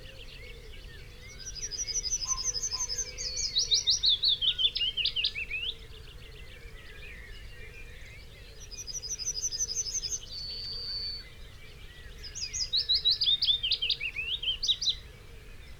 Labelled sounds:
Willow Warbler (Phylloscopus trochilus)
- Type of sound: song